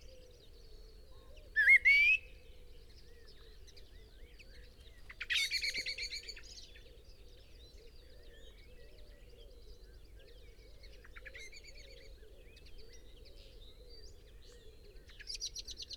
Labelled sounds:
Common Blackbird (Turdus merula)
- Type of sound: song